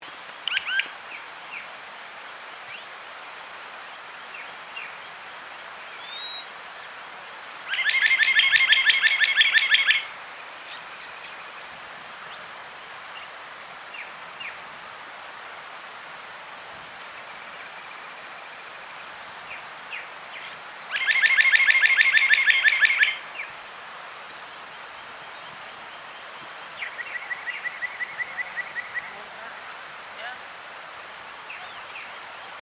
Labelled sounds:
Pied Plover (Hoploxypterus cayanus)
- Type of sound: call
- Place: Rio Teles Pires. Ilha Ariosto, Brazil
- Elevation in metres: 240
- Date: 2018-08-15 08:30
- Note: 2 individuals (likely pair), closest calling at about 60ft from sandy river island shoreline, the other farther away and in the background at the end of the recording